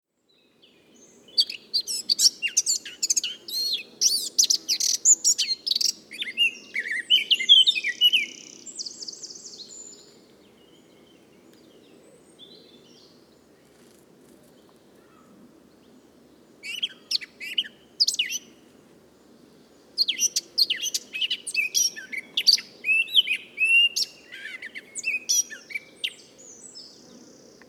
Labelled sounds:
Eurasian Blackcap (Sylvia atricapilla)
- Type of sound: song
- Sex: male
- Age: adult
- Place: Punta dos Espiños, Carreirón, Arousa, Galicia, Spain
- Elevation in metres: 0
- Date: 2023-05-02 12:30
- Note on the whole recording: Some phrases finish in "leiern" disyllabic, very common in this place